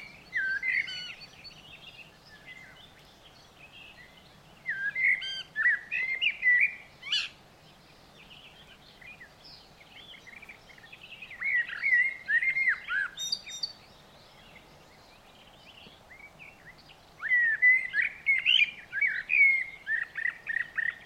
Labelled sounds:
Common Blackbird (Turdus merula)
- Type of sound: song